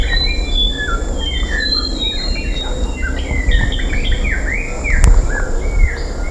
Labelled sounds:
Brown-throated Wattle-eye (Platysteira cyanea)
- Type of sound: song
- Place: Gambia Abuko Nature Reserve, Gambia
- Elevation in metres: 10
- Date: 1995-11-19